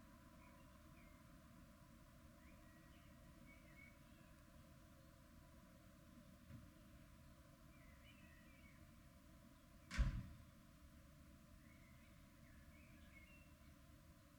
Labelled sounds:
Common Blackbird (Turdus merula)
- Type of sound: dawn song